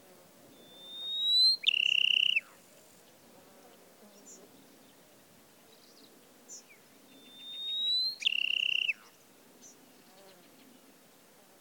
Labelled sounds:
African Rock Pipit (Anthus crenatus)
- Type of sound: song